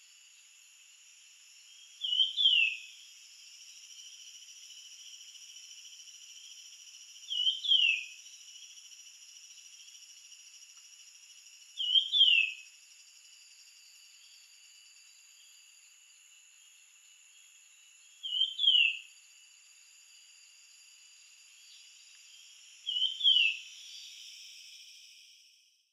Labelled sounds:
Puff-throated Babbler (Pellorneum ruficeps)
- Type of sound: song